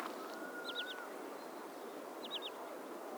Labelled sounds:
Wood Sandpiper (Tringa glareola)
- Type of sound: flight call
- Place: Porto-Vecchio, France
- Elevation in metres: 0
- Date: 2023-07-02 19:30